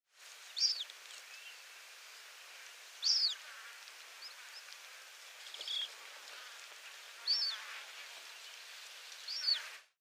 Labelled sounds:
Caspian Tern (Hydroprogne caspia)
- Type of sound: begging call
- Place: Barr al Hikman, Oman
- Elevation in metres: 0
- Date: 2012-12-05 12:00